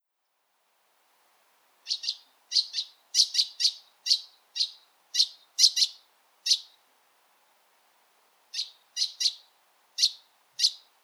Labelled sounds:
Eurasian Tree Sparrow (Passer montanus)
- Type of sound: call
- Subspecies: montanus
- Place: Järveküla, Tarvastu Parish, Viljandi County, Estonia
- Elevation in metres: 50
- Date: 2021-01-01 10:00
- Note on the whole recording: Chek-chek-calls. HPF, NR, intervals shortened